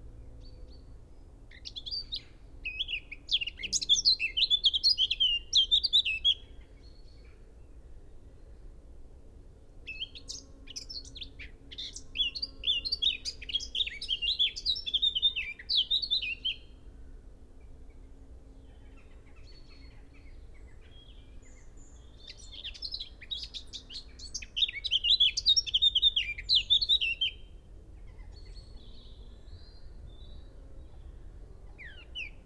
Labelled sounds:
Eurasian Blackcap (Sylvia atricapilla)
- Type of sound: song